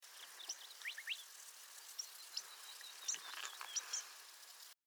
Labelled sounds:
Curve-billed Thrasher (Toxostoma curvirostre)
- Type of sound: call
- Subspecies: celsum
- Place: Leslie Canyon National Wildlife Refuge, Cochise County, Arizona, United States
- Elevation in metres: 1400
- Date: 2020-08-06 17:06